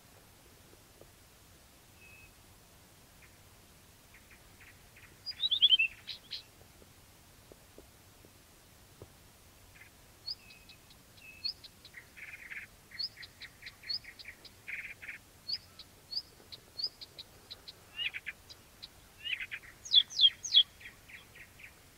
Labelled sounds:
Blyth's Reed Warbler (Acrocephalus dumetorum)